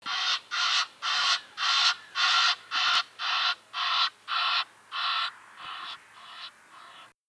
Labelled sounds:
Egyptian Goose (Alopochen aegyptiaca)
- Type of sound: flight call
- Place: Kiesgrube Thaining (near Thaining), Upper Bavaria, Bavaria, Germany
- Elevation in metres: 700
- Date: 2021-07-04 12:04